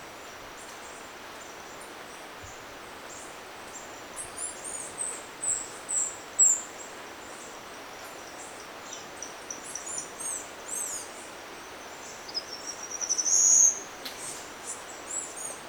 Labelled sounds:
Glistening-green Tanager (Chlorochrysa phoenicotis)
- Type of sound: song